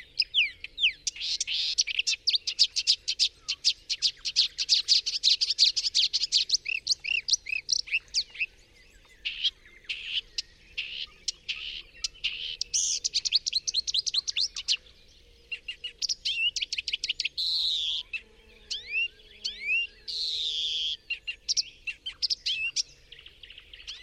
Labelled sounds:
Marsh Warbler (Acrocephalus palustris)
- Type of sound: song